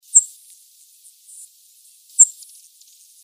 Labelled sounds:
Buff-bridled Inca Finch (Incaspiza laeta)
- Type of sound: call
- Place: Hacienda Limon, Lucma, Celendin, Peru
- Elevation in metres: 2300
- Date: 2010-12-20